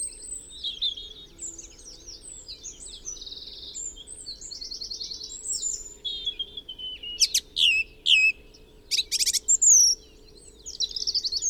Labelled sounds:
Song Thrush (Turdus philomelos)
- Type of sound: song